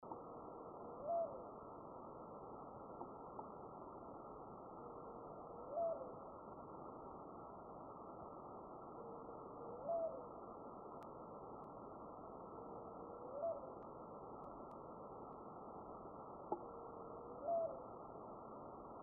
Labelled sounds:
Mourning Dove (Zenaida macroura)
- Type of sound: song
- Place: Cranberry Lake Park, Oakland County, Michigan, United States
- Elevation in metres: 300
- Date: 2016-05-26 09:30
- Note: Bird with an incomplete song